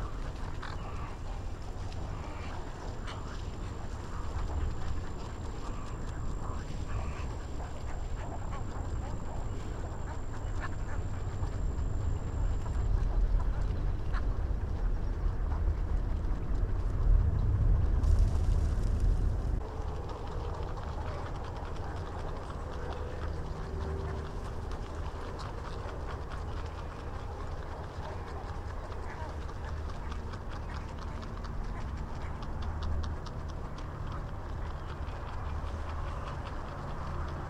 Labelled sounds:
Western Cattle Egret (Bubulcus ibis)
- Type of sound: call